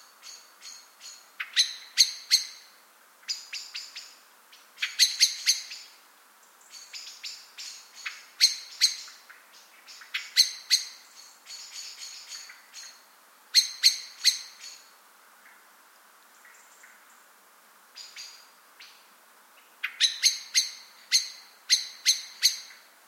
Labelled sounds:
Common Blackbird (Turdus merula)
- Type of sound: call